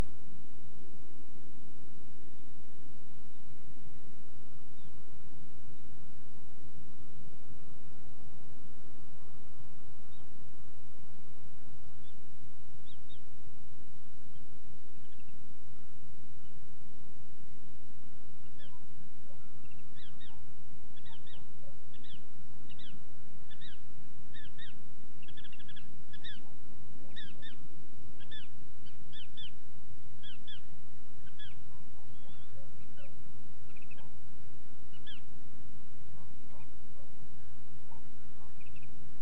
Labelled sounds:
Ruddy Turnstone (Arenaria interpres)
- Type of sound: nocturnal flight call
- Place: Ladys Island Chruch (near Our lady's Island), Wexford, County Wexford, Ireland
- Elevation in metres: 10
- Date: 2022-06-20 02:00